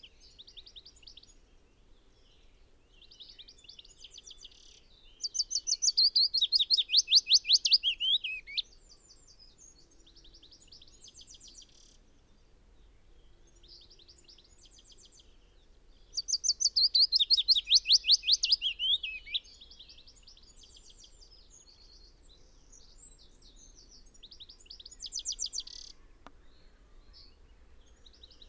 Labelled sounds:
Willow Warbler (Phylloscopus trochilus)
- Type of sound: song